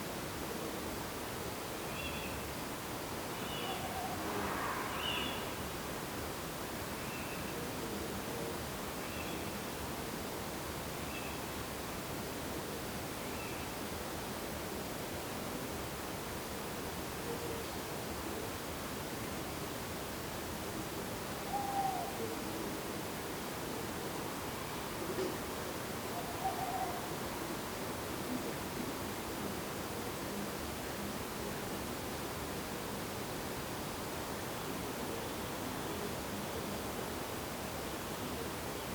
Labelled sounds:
Tawny Owl (Strix aluco)
- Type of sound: song